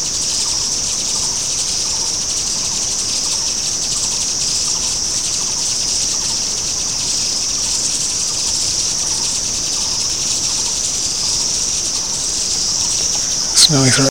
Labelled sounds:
Snowy-throated Babbler (Stachyris oglei)
- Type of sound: call